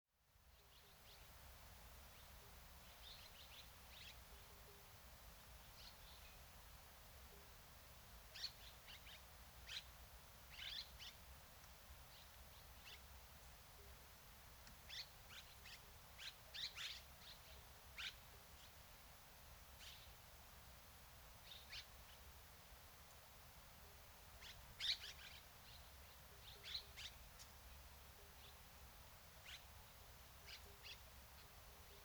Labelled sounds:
Red-rumped Swallow (Cecropis daurica)
- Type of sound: flight call
- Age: adult, juvenile
- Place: Valle del Guadiato (near Obejo), Córdoba, Andalucía, Spain
- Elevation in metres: 400
- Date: 2021-08-30
- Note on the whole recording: Grupo de golondrinas dáuricas alimentándose y bebiendo antes de anochecer. Grabación realizada en el puente de un curso de agua temporal ubicado en un bosque de tipo mediterráneo con mezcla de pinos y encinas, matorral de ribera y suelo rocoso y escarpado. es pleno verano y tan sólo quedan algunos charcos